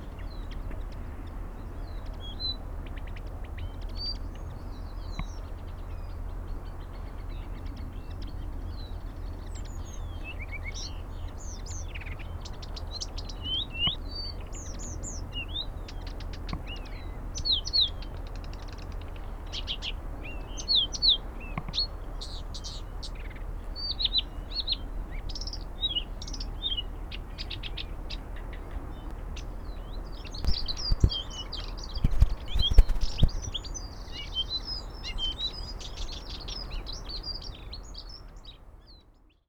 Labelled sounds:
Blyth's Reed Warbler (Acrocephalus dumetorum)
- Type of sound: song